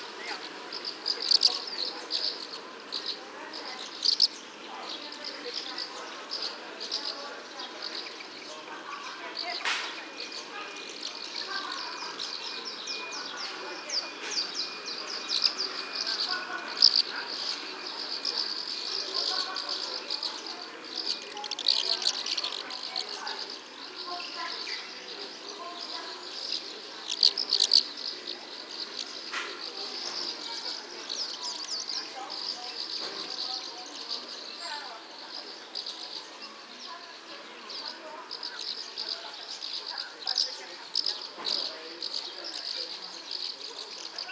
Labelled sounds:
Asian House Martin (Delichon dasypus)
- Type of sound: call
- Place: Slamaw, Taiwan
- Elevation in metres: 1900
- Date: 2020-06-21 08:30